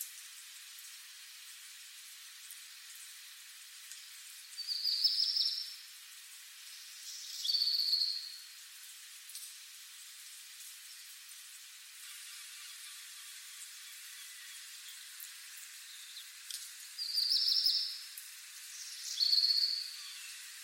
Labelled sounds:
Black Redstart (Phoenicurus ochruros)
- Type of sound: song